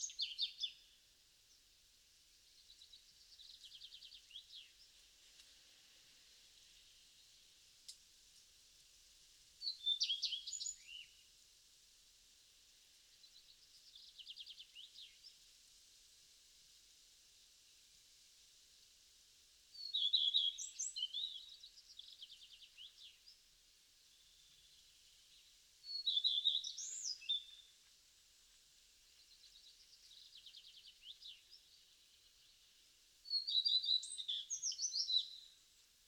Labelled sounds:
Common Redstart (Phoenicurus phoenicurus)
- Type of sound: song